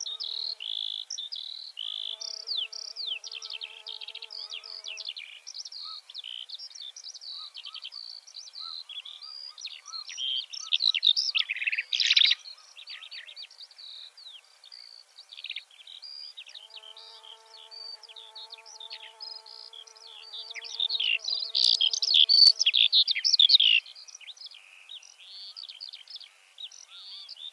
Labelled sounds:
Eurasian Skylark (Alauda arvensis)